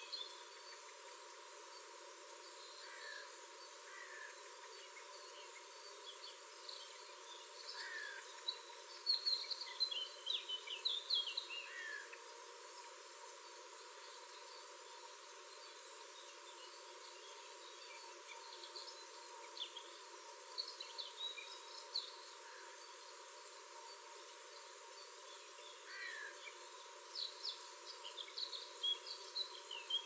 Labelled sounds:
Eurasian Blackcap (Sylvia atricapilla)
- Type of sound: song